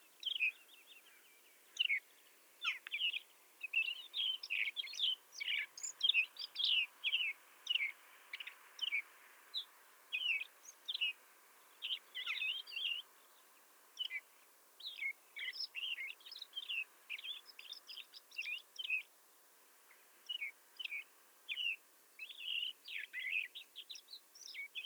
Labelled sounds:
Lapland Longspur (Calcarius lapponicus)